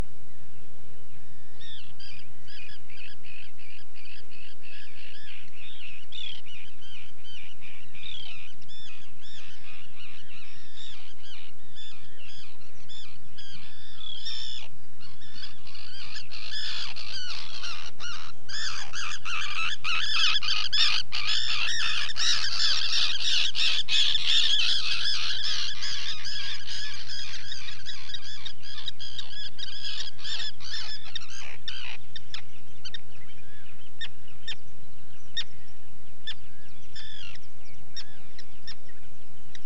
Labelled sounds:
Common Tern (Sterna hirundo)
- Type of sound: flight call
- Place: Carne, Wexford, County Wexford, Ireland
- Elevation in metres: 0
- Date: 2022-07-21 07:30